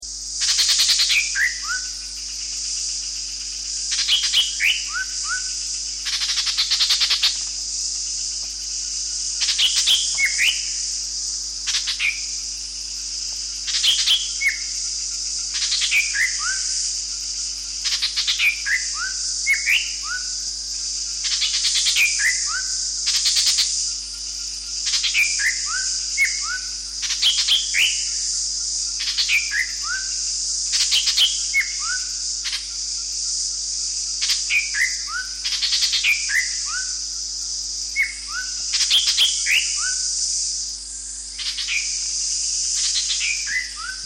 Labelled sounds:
Shining Drongo (Dicrurus atripennis)
- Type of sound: song
- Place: Freetown Peninsula, Sierra Leone
- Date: 2006-12-02